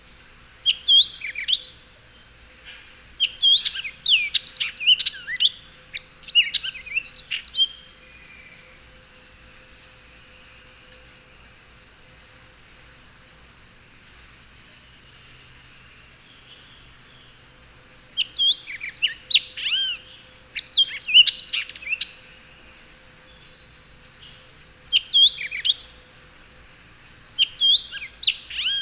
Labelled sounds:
Hooded Oriole (Icterus cucullatus)
- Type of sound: song
- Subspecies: igneus
- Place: Bahia Principe Tulum, Quintana Roo, Mexico
- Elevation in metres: 10
- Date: 2019-05-03 06:00